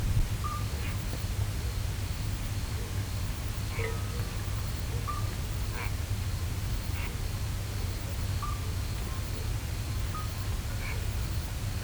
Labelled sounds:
Purple Heron (Ardea purpurea)
- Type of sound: nocturnal flight call
- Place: Sare, Pyrénées-Atlantiques, Nouvelle-Aquitaine, France
- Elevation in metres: 440
- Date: 2021-08-15 22:27